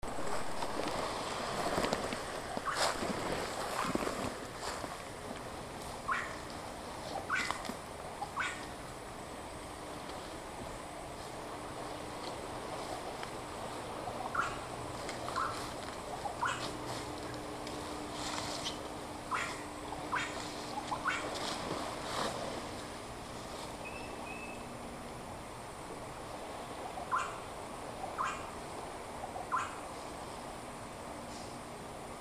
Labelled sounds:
Kadavu Honeyeater (Meliphacator provocator)
- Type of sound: call
- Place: Matana Dive Resort, Kadavu Province, Eastern Division, Fiji
- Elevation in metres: 0
- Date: 2012-09-20 18:00
- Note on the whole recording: Birds going to roost in beachside vegetation at dusk and giving something of a chorus from around the resort